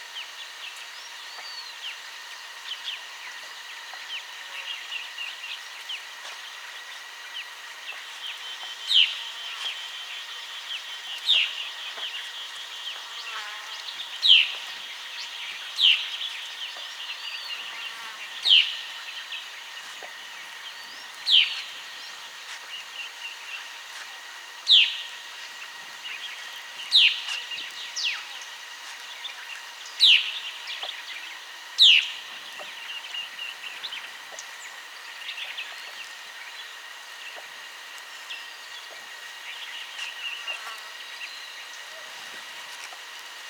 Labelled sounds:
White-browed Laughingthrush (Pterorhinus sannio)
- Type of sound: call